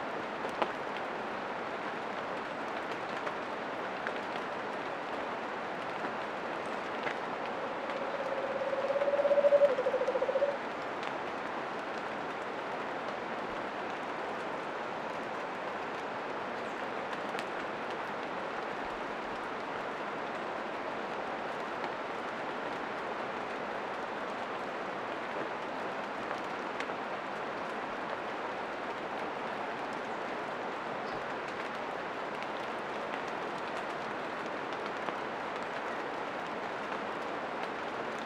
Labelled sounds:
Scaled Antpitta (Grallaria guatimalensis)
- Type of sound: song